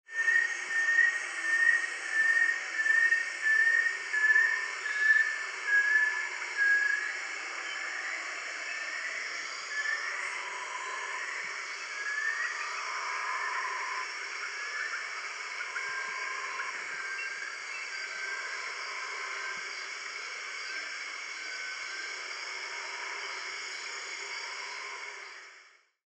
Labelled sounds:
Uniform Crake (Amaurolimnas concolor)
- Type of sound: song
- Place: Mozeskreek, Sipaliwini, Suriname
- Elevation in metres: 90
- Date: 2014-03-11 18:00
- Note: a distant couple vocalizing a few times along the airstrip in the Mozeskreek area in W Suriname on 11 March 2014. First documented record for Suriname (with only one prior observation on 23-24 December 2002 from C Suriname by Brian O’Shea)